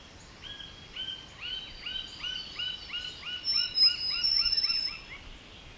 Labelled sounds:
Bay Woodpecker (Blythipicus pyrrhotis)
- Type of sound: song
- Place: Che Tao, Mù Cang Chải, Yên Bái, Vietnam
- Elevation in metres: 2200
- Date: 2021-04-01 06:53
- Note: Broadleaf evergreen forest; "laughing" call repeated every 20 secs